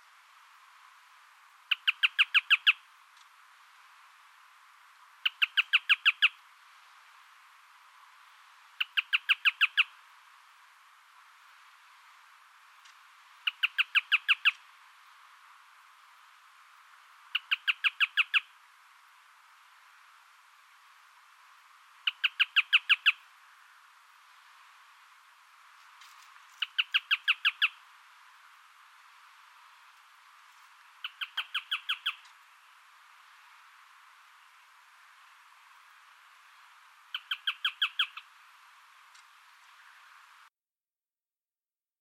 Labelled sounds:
Ochre-flanked Tapaculo (Eugralla paradoxa)
- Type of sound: song